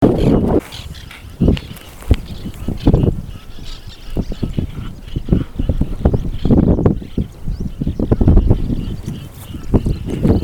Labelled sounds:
White-winged Tern (Chlidonias leucopterus)
- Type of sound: begging call, flight call
- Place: Spasskiy rayon, Primorskiy kray, Russian Federation
- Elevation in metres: 70
- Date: 2015-05-23 10:00